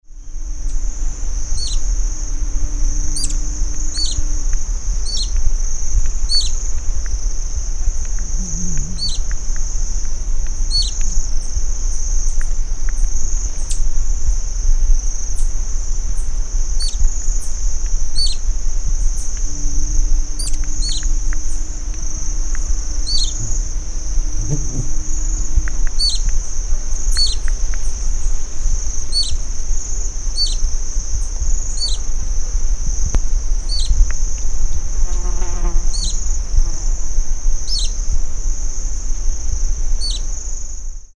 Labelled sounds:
White-browed Purpletuft (Iodopleura isabellae)
- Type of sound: call?
- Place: Afuasi, San Martin, Peru
- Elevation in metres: 450
- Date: 2008-12-08 11:05
- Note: 2 birds (both vocalizing?)